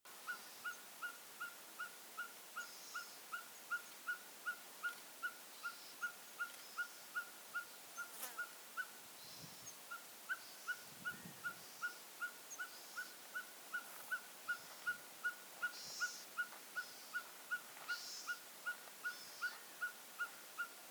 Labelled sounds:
Ferruginous Pygmy Owl (Glaucidium brasilianum)
- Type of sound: song
- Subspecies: cactorum
- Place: Organ Pipe Cactus NM, Arizona, United States
- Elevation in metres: 500
- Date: 2012-05-12 19:30